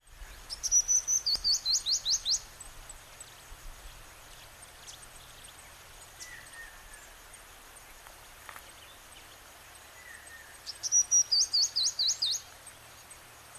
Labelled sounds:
Purple Sunbird (Cinnyris asiaticus)
- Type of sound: call
- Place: Chinnar; Idukki, Kerala, India
- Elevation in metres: 500
- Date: 2015-10-22 15:00